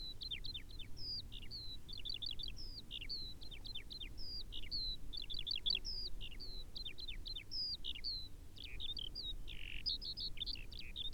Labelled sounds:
Eurasian Skylark (Alauda arvensis)
- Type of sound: song
- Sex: male
- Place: Ryedale District (near Helperthorpe), North Yorkshire, England, United Kingdom
- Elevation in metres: 90
- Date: 2014-07-06 07:04
- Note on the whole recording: Skylark song ... not filtered ... parabolic ... and distant